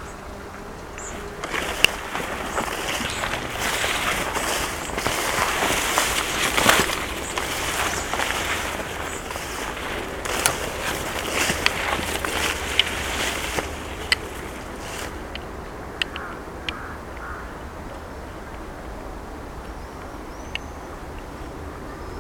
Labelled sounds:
Greenish Warbler (Phylloscopus trochiloides)
- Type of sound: begging call
- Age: juvenile
- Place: Cheboksary, Gorod Cheboksary, Chuvashia, Russian Federation
- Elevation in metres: 160
- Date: 2020-07-12 11:30